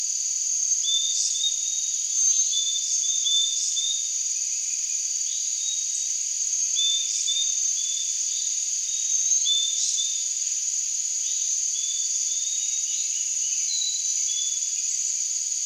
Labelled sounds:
Carolina Chickadee (Poecile carolinensis)
- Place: Hendrix Habitat - Fairview, Williamson County, Tennessee, United States
- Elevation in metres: 260
- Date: 2020-08-09 06:30